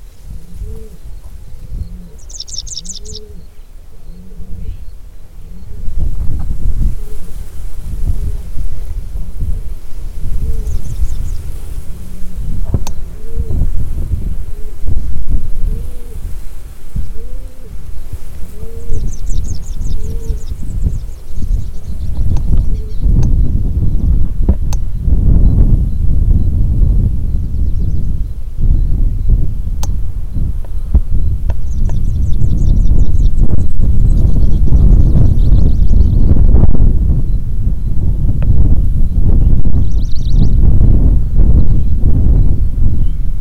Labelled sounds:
Greater Yellow Finch (Sicalis auriventris)
- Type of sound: song